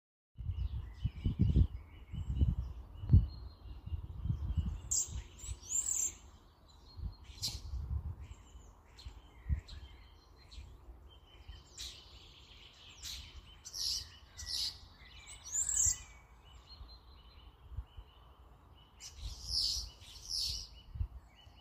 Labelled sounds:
Common Starling (Sturnus vulgaris)
- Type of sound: song
- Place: Tomelilla Municipality, Skåne län, Sweden
- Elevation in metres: 130
- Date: 2024-04-18 07:40
- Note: Morning recording, park setting at the mansion, surrounded by a naturereserve. Three individuals noticed, fairly high up in the trees